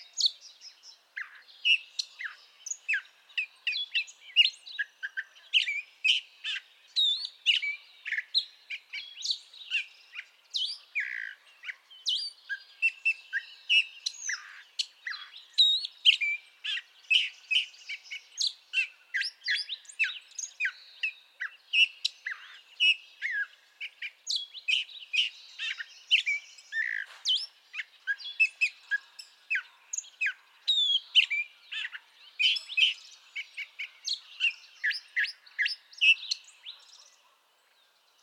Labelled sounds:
Ocellated Thrasher (Toxostoma ocellatum)
- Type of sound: song